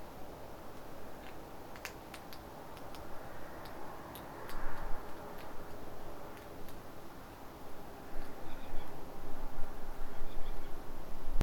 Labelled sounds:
Common Moorhen (Gallinula chloropus)
- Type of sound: nocturnal flight call